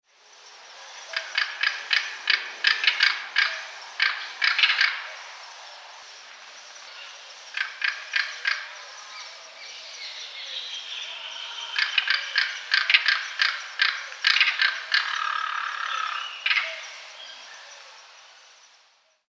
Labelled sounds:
Crested Caracara (Caracara plancus)
- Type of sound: call
- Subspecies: plancus
- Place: Saladillo, Buenos Aires, Argentina
- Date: 2005-03-19